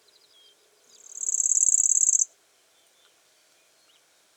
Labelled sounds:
Lanceolated Warbler (Locustella lanceolata)
- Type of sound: song
- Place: Slyudyansky District, Irkutskaya oblast', Russian Federation
- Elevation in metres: 460
- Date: 2019-06-19 06:00